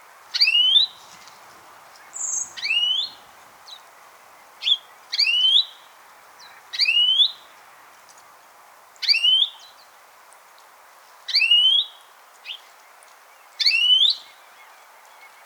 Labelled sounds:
European Greenfinch (Chloris chloris)
- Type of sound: call